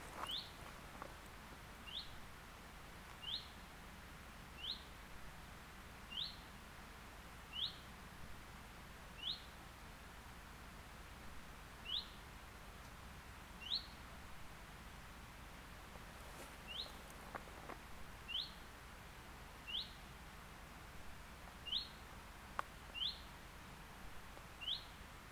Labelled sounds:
Common Chiffchaff (Phylloscopus collybita)
- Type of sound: call, song
- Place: Rùm, Highland Council, Scotland, United Kingdom
- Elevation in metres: 10
- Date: 2021-07-10 11:05